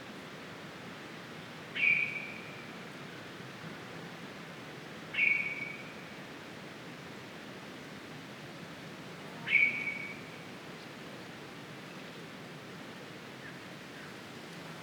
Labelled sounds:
Grey Shrikethrush (Colluricincla harmonica)